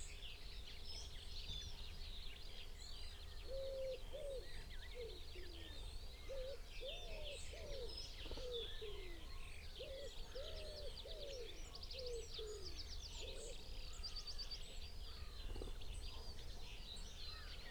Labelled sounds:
Willow Warbler (Phylloscopus trochilus)